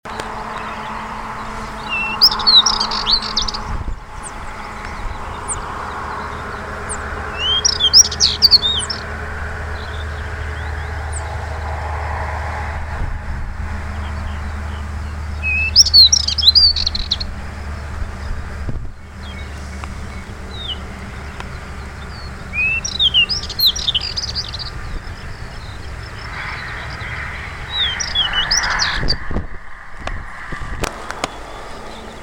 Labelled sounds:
Spectacled Warbler (Curruca conspicillata)
- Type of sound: song
- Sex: male
- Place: Telões, Vila Pouca de Aguiar, Vila Real, Portugal
- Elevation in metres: 1000
- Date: 2015-06-09 10:30